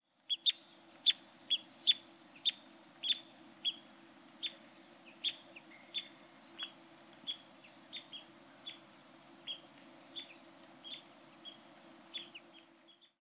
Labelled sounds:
Parrot Crossbill (Loxia pytyopsittacus)
- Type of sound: flight call
- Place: Kåddis, Umeå, Västerbottens län, Sweden
- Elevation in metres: 60
- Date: 2023-09-24 08:00
- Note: SNR 48dB (ISO/ITU). Call type N21